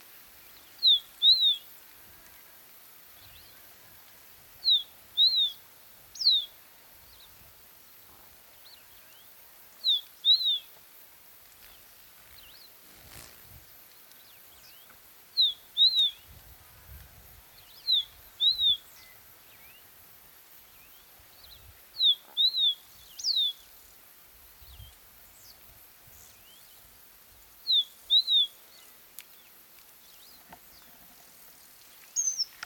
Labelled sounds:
Ibera Seedeater (Sporophila digiacomoi)
- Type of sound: song